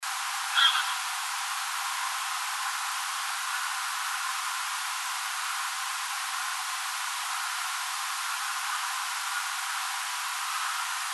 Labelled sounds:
Greylag Goose (Anser anser)
- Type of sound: flight call
- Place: Siebentischwald, Augsburg, Bavarian Swabia, Bavaria, Germany
- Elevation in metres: 500
- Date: 2015-11-01 16:00
- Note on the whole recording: in mixed forest, near 2 Creeks -- sound was trapped